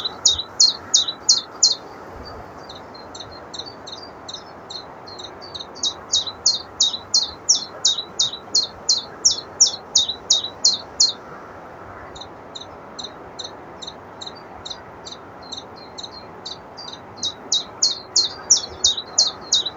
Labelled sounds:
Common Chiffchaff (Phylloscopus collybita)
- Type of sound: song